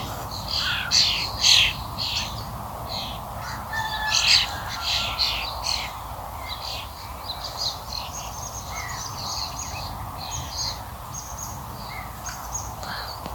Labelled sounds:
Common Starling (Sturnus vulgaris)
- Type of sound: call
- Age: adult, juvenile
- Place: Hagenbroek, Lier, Flanders, Belgium
- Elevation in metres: 10
- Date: 2019-05-17